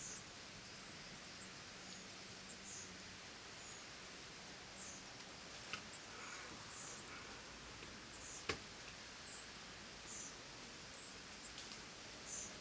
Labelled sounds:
Mediterranean Flycatcher (Muscicapa tyrrhenica)
- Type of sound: call